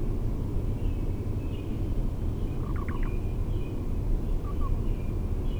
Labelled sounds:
Black-billed Cuckoo (Coccyzus erythropthalmus)
- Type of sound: nocturnal flight call
- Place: Elkins Park, PA, United States
- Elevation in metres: 60
- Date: 2014-05-26 04:15